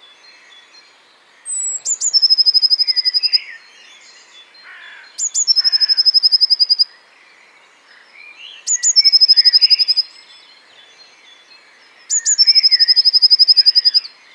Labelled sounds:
Eurasian Blue Tit (Cyanistes caeruleus)
- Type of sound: song